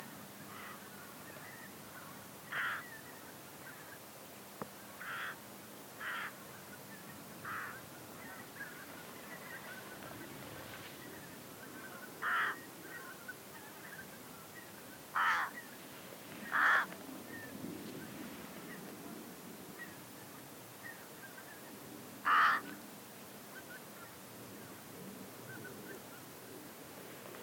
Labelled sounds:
Rook (Corvus frugilegus)
- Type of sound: flight call
- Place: Arrondissement Antwerpen (near Kalmthout), Antwerp, Flanders, Belgium
- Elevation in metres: 20
- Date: 2023-11-05 09:00